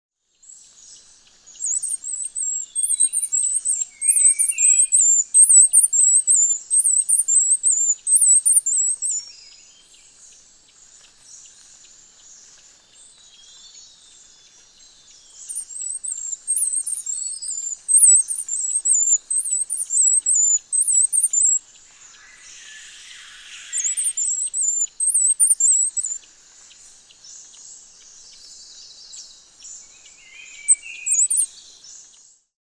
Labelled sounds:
Hylocitrea (Hylocitrea bonensis)
- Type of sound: song
- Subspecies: bonensis
- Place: Lore Lindu National Park - Lake Tambing area, Indonesia
- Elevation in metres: 1700
- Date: 2019-12-18 08:00
- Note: Songs from a male bird perched at mid-height in tall roadside forest